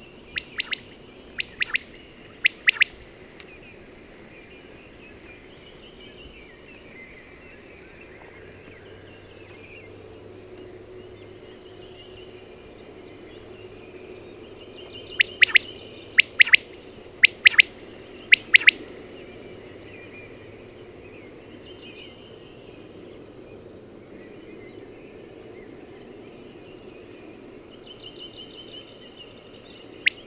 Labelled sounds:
Common Quail (Coturnix coturnix)
- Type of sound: song